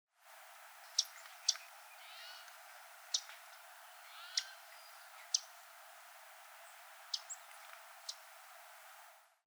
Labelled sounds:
Black-throated Grey Warbler (Setophaga nigrescens)
- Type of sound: call
- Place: Willy Lane, Kittitas Co. WA, United States
- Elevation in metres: 651
- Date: 2009-05-02 9:32